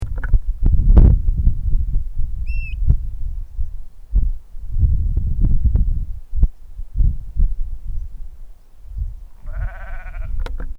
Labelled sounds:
European Golden Plover (Pluvialis apricaria)
- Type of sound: flight call
- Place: Virkie, Shetland Islands, Scotland, United Kingdom
- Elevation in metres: 20
- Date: 2019-08-26 13:00